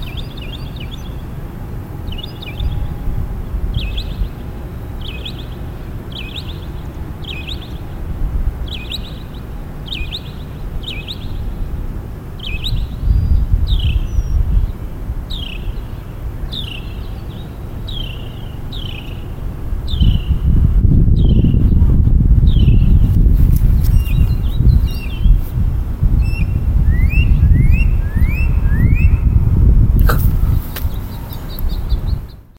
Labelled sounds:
Northern Mockingbird (Mimus polyglottos)
- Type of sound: song